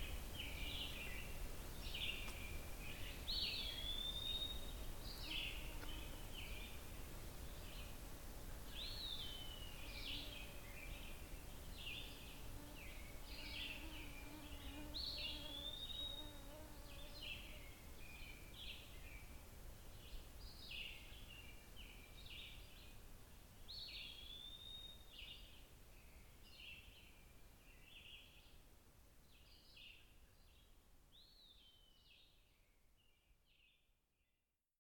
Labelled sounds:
Eastern Wood Pewee (Contopus virens)
- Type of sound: song